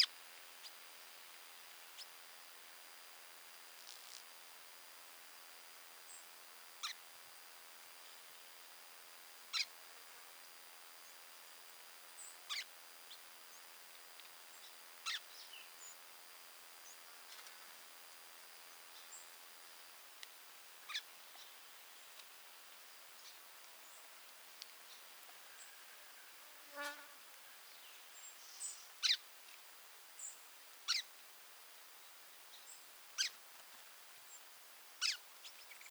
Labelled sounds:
Canyon Towhee (Melozone fusca)
- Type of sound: call